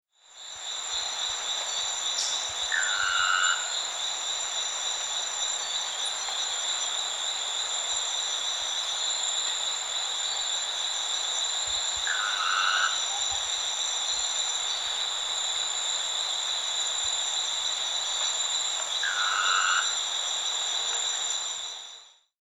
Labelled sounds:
Southern Bentbill (Oncostoma olivaceum)
- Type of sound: song
- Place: RNA El Paujil, Santander, Colombia
- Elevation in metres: 310
- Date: 2011-02-02 07:00